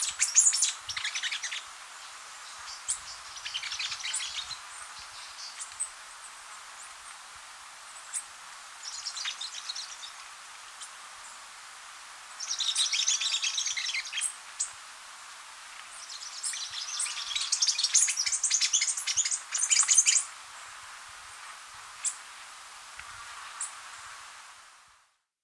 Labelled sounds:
Scarlet-bellied Mountain Tanager (Anisognathus igniventris)
- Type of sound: song